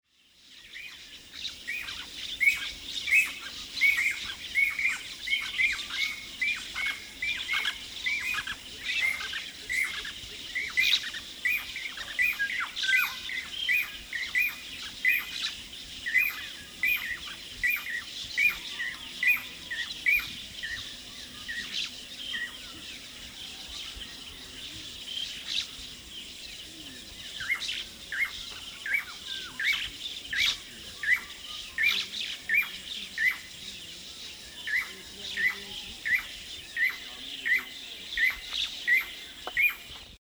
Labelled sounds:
Jacobin Cuckoo (Clamator jacobinus)
- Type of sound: call, two birds
- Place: Tetulia Upazila, Panchagarh, Rajshahi Division, Bangladesh
- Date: 2015-06-16 06:30